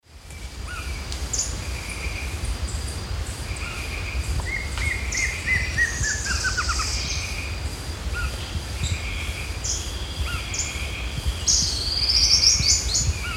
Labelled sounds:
Marble-faced Bristle Tyrant (Pogonotriccus ophthalmicus)
- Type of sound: call
- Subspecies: ophthalmicus
- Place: Morona-Santiago: w-slope Cord. de Cutucú, Ecuador
- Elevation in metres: 1500
- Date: 2002-08-23 07:45